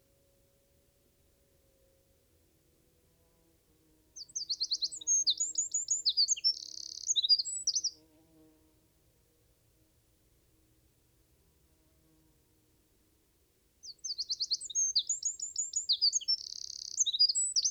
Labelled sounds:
Eurasian Wren (Troglodytes troglodytes)
- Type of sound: song